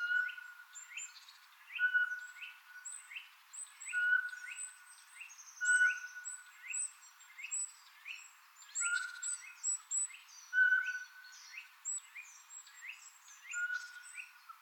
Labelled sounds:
Eurasian Pygmy Owl (Glaucidium passerinum)
- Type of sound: song